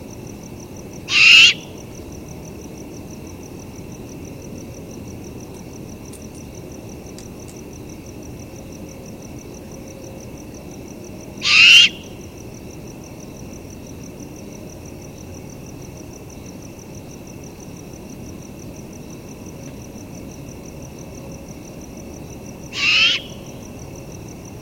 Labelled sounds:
Great Horned Owl (Bubo virginianus)
- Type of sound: begging call